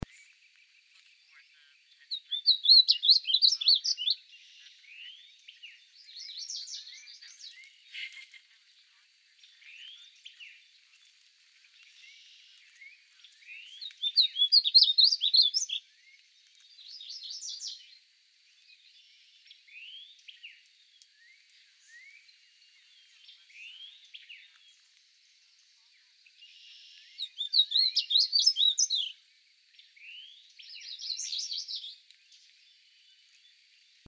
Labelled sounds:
Painted Bunting (Passerina ciris)
- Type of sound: song
- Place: Lambert, Tallahatchie County, Mississippi, United States
- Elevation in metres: 40
- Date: 2016-05-04 08:30
- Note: Natural sound. Bird was perched in a small willow tree along a drainage ditch approximately 7m above the ground and 30m from me. National Wildlife Refuge consisting of converted aquaculture ponds, some bottomland hardwood, and flooded agricultural fields. Primary area is a series of ~20 aquaculture ponds managed for waterfowl and shorebirds, surrounded by trees. A diversion canal of the Tallahatchie River runs along the eastern boundary. Adobe Audition. Butterworth high-pass filter, cutoff 2000 hz, order 3 to mostly remove some background conversation. Fostex FR-2 digital recorder with Sennheiser microphone and Telinga pro 22" parabolic reflector